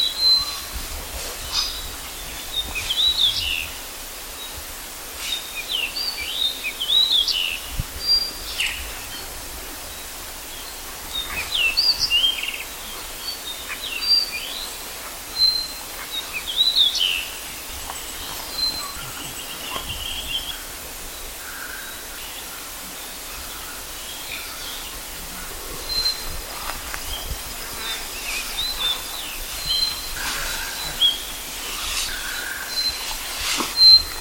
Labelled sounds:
Pied Bush Chat (Saxicola caprata)
- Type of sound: song